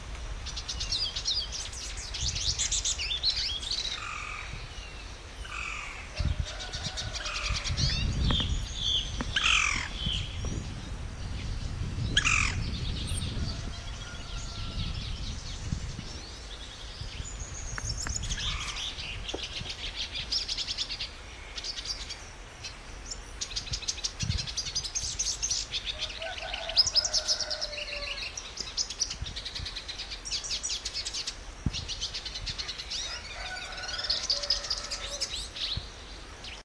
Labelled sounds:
Hooded Siskin (Spinus magellanicus)
- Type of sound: song